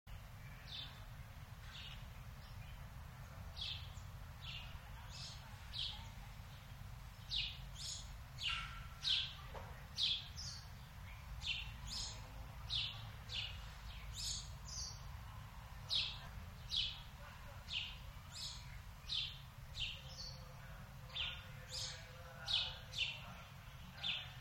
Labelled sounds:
House Sparrow (Passer domesticus)
- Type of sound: call, song
- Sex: male
- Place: oualidia, el jadida, marruecos, Morocco
- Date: 2017-06-21